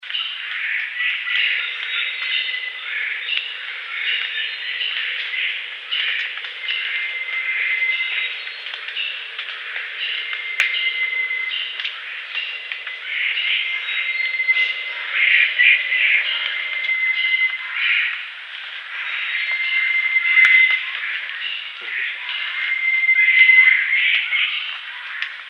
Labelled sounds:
Hooded Monarch (Symposiachrus manadensis)
- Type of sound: song
- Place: Elevala River, Western Province, Papua New Guinea
- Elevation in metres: 40
- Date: 2007-06-24 10:27